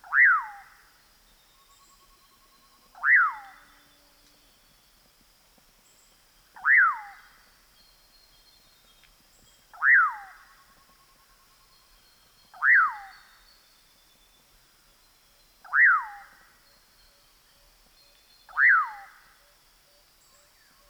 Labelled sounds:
Pauraque (Nyctidromus albicollis)